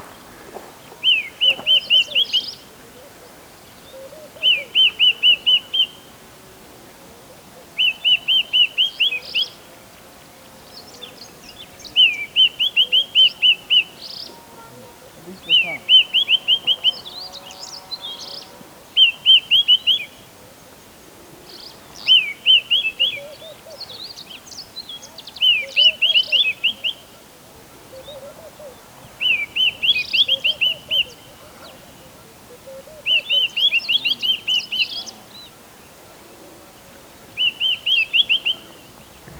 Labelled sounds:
White-browed Scrub Robin (Cercotrichas leucophrys)
- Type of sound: song
- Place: West Kochia (near Homa Bay), Rangwe, Homa Bay County, Kenya
- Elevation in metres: 1300
- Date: 2023-06-01 07:30